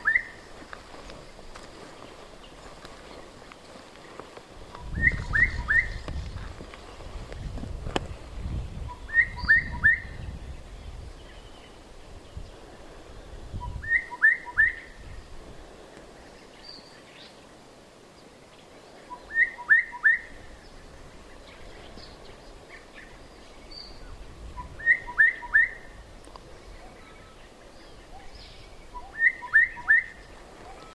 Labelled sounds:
Doherty's Bushshrike (Telophorus dohertyi)
- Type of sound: call